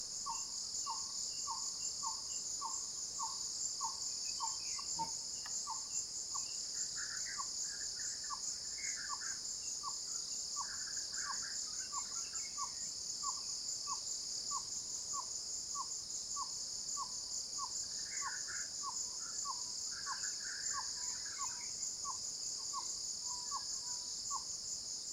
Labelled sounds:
Green Barbet (Stactolaema olivacea)
- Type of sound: song
- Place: Shimba Hills National Park, Kwale County, Kenya
- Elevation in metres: 400
- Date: 2016-04-25 07:00